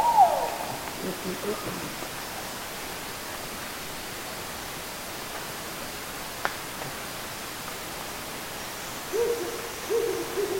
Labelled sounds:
African Wood Owl (Strix woodfordii)
- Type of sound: call